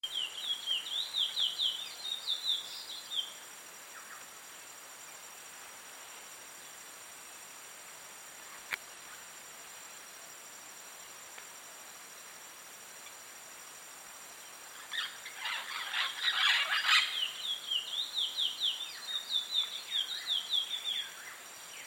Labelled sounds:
Chestnut-bellied Seed Finch (Sporophila angolensis)
- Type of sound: song
- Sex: male
- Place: Goiatins, Tocantins, Brazil
- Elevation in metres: 220
- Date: 2013-03-05 07:30